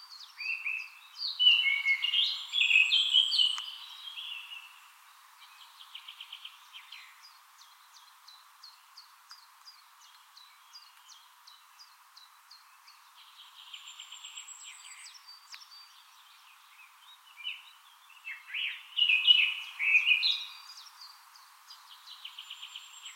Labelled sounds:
Eurasian Blackcap (Sylvia atricapilla)
- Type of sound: song